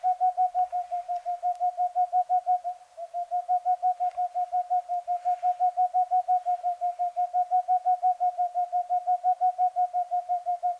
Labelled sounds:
Boreal Owl (Aegolius funereus)
- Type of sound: song
- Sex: male
- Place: Stolowe Mts. National Park, near Kudowa-Zdroj, Poland
- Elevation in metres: 700
- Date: 2019-04-06 20:20
- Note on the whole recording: in the nest hole